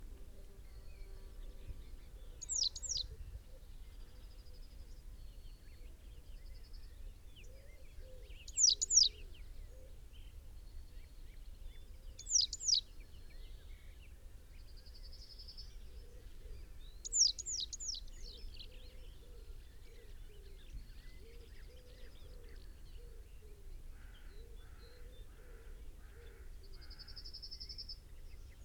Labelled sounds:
Western Yellow Wagtail (Motacilla flava)
- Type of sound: call
- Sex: male
- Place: Ryedale District (near Helperthorpe), North Yorkshire, England, United Kingdom
- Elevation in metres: 80
- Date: 2013-06-09 08:30